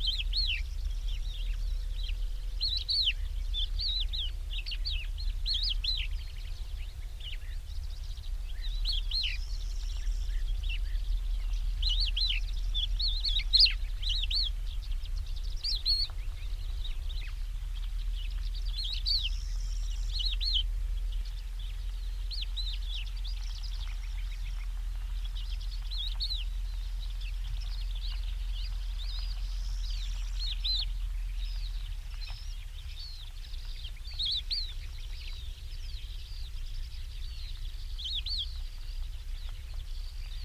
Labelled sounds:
Crested Lark (Galerida cristata)